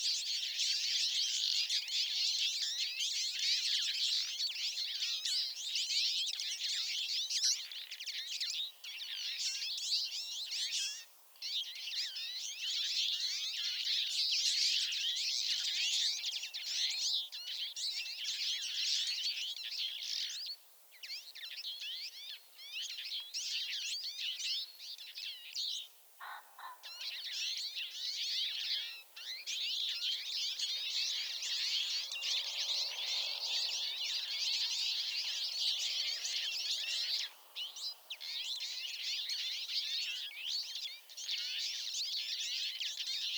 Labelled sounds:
Twite (Linaria flavirostris)
- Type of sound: song